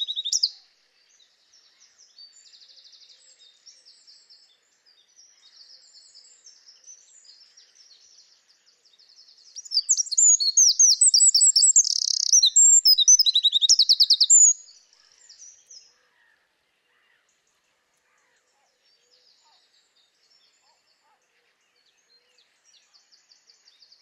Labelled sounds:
Eurasian Wren (Troglodytes troglodytes)
- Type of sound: song